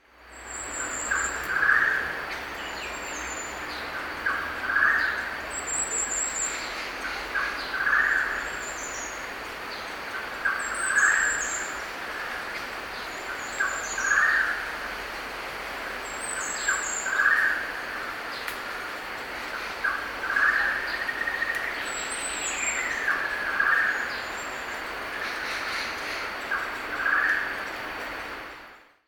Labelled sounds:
Golden-naped Barbet (Psilopogon pulcherrimus)
- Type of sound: song
- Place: Mount Kinabalu Summit Trail, c.2700m, Malaysia
- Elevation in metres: 2700
- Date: 2012-11-08 09:00